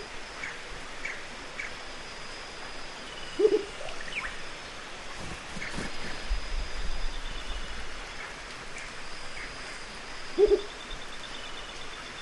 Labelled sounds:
Rufous Motmot (Baryphthengus martii)
- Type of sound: song